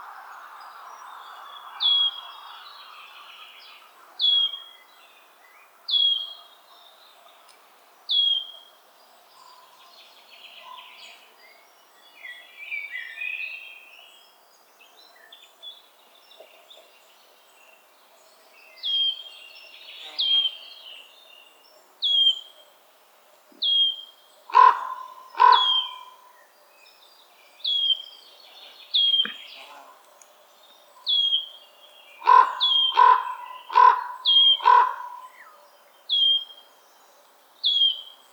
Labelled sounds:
Northern Raven (Corvus corax)
- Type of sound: song